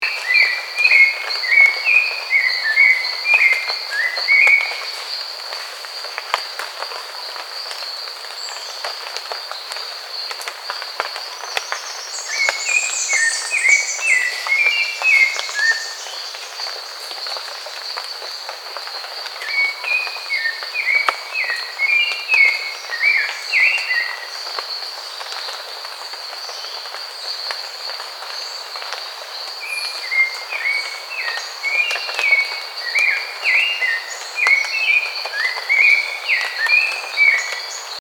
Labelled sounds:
Pale-vented Thrush (Turdus obsoletus)
- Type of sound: song
- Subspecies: parambanus
- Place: Buenaventura Reserve, El Oro, Ecuador
- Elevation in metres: 1000
- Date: 2007-12-31 07:00